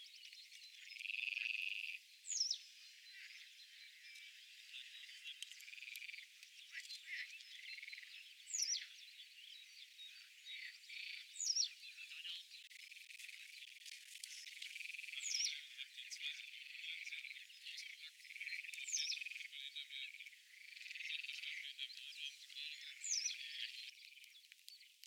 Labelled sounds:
Citrine Wagtail (Motacilla citreola)
- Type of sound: call